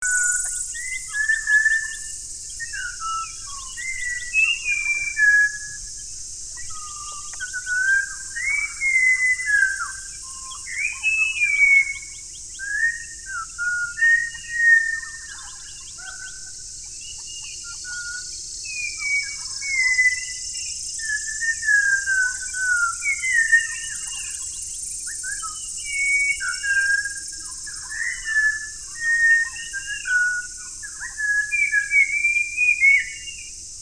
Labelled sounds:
Malabar Whistling Thrush (Myophonus horsfieldii)
- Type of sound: song
- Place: Paikul Village, Melauli, Goa, India
- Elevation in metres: 100
- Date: 2010-05-07 08:00